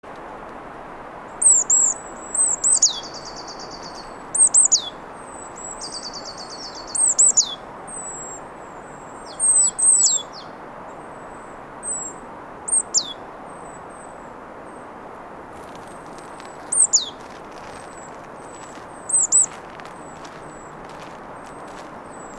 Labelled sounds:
Marsh Tit (Poecile palustris)
- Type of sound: call
- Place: Cheboksary, gorod Cheboksary, Chuvashia, Russian Federation
- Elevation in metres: 180
- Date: 2016-03-13 10:00